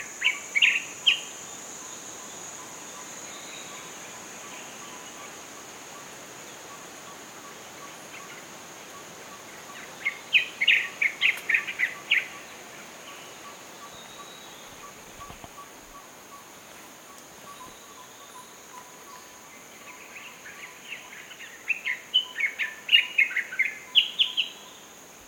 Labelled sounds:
Yellow-whiskered Greenbul (Eurillas latirostris)
- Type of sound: song
- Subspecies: latirostris
- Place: Kakamega Forest, Kenya
- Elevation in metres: 1600
- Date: 2023-04-12 08:30